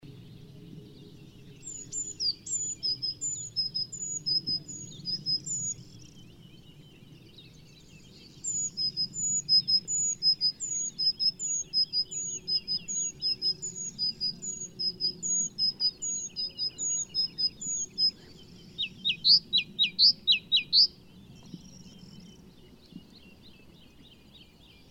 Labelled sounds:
Great Tit (Parus major)
- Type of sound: song
- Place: Collet blanc, Ulldemolins, Priorat, Catalunya, Spain
- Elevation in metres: 750
- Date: 2019-04-17 09:30
- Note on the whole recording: Two birds singing in the same field